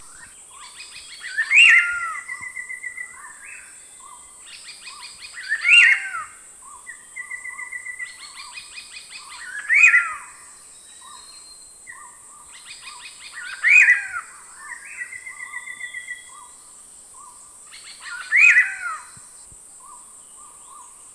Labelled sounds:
Silver-eared Laughingthrush (Trochalopteron melanostigma)
- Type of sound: call, song
- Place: Doi Lang, near Upper Army Checkpoint, Thailand
- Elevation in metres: 2000
- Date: 2014-02-27 08:10